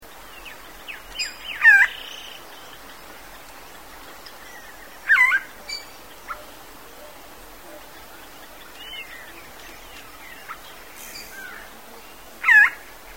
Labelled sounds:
Barred Antshrike (Thamnophilus doliatus)
- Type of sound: alarm call
- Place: Ibasiriri, Izozog, Santa Cruz, Bolivia
- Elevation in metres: 400
- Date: 1995-02-19 9:30
- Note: A female. After some playback. Humid, green, irrigated fields near the river. Much surrounding shrubbery